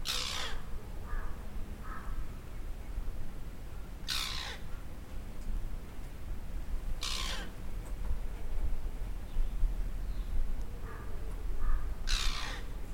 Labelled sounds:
Great Barbet (Psilopogon virens)
- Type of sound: call